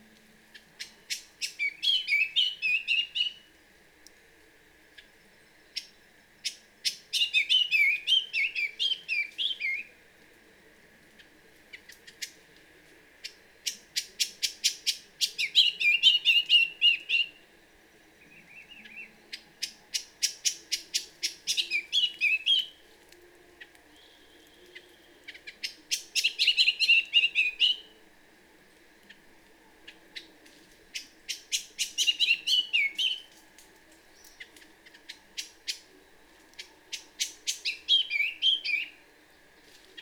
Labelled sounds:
Red-crowned Ant Tanager (Habia rubica)